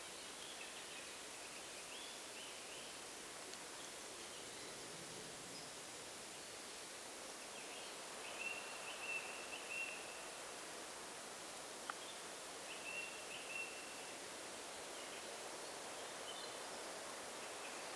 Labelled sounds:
Northern Goshawk (Accipiter gentilis)
- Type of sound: song